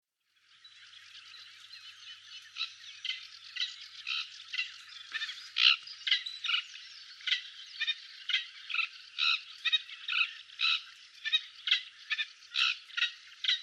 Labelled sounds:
Eurasian Reed Warbler (Acrocephalus scirpaceus)
- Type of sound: song
- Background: Winterkoning)
- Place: Lauwersmeer, Groningen, Netherlands
- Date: 2007-05-17 09:25
- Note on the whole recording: Unusually slow song at first